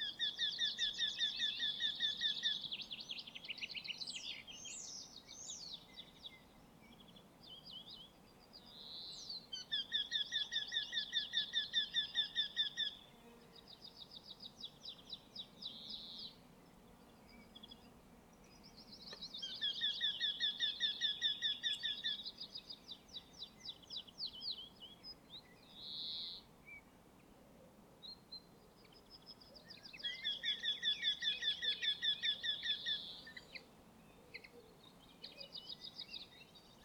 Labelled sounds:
Eurasian Wryneck (Jynx torquilla)
- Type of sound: song